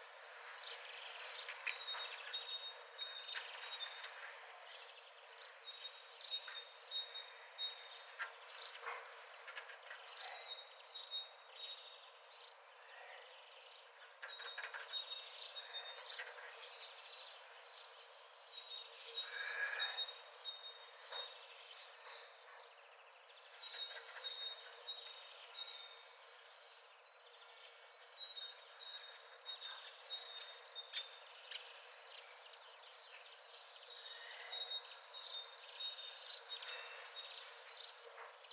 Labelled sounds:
Great Tit (Parus major)
- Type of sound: song